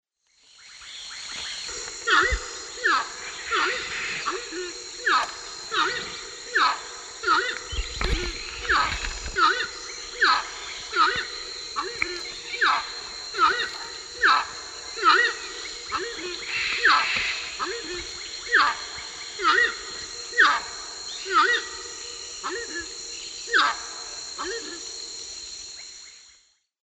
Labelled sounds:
Horned Screamer (Anhima cornuta)
- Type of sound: song
- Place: Sucumbíos: Imuyacocha (Lagartococha), Ecuador
- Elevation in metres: 190